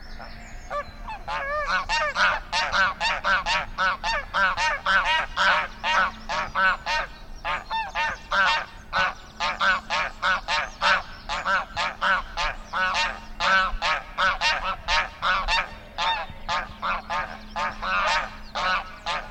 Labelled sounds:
Greylag Goose (Anser anser)
- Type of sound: call
- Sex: female, male
- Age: adult
- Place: Cock Ash Lake (near Sellindge), Kent, England, United Kingdom
- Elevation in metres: 70
- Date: 2023-05-11 08:30